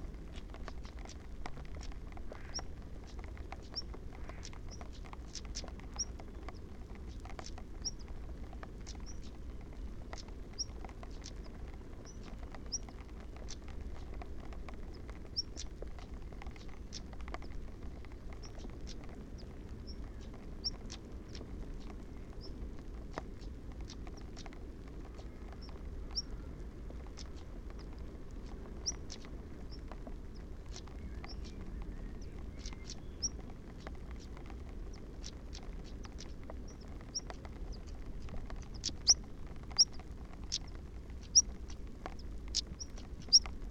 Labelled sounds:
European Stonechat (Saxicola rubicola)